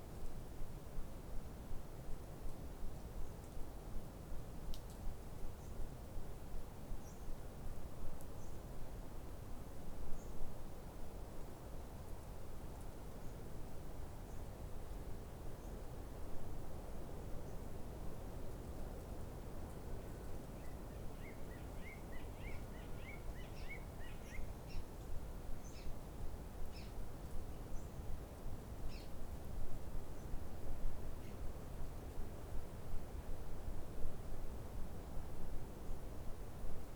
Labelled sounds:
Chatham Snipe (Coenocorypha pusilla)